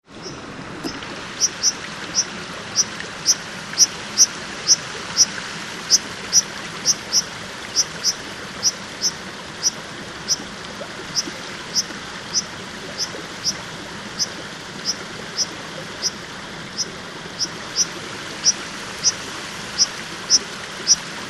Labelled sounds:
White-throated Dipper (Cinclus cinclus)
- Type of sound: Call
- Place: Magderud, Beateberg, Västergötland, Sweden
- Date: 2009-02-14
- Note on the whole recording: Scold